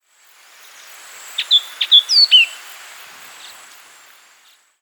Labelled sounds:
Yellow-eyed Babbler (Chrysomma sinense)
- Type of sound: song
- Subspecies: sinense
- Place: Lai Ngao (near Muang Yai), Wiang Kaen District, Chiang Rai, Thailand
- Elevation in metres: 340
- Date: 2023-05-14 17:31